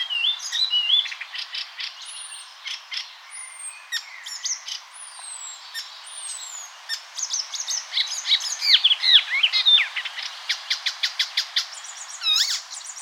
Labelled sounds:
Icterine Warbler (Hippolais icterina)
- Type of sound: song